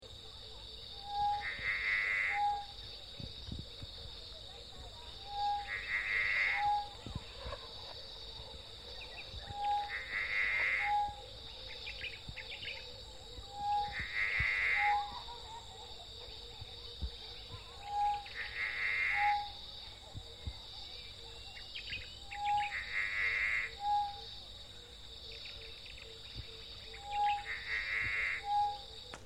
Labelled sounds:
Turati's Boubou (Laniarius turatii)
- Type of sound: duet, song
- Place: near Bumbani, Sierra Leone
- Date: 2008-12-15